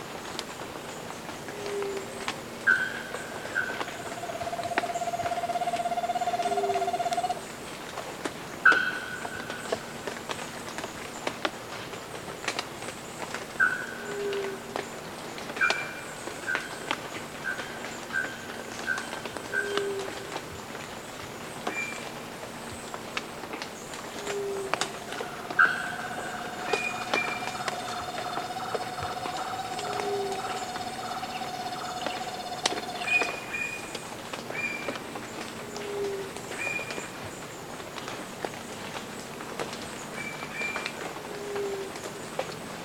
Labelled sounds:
Ruddy Quail-Dove (Geotrygon montana)
- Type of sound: song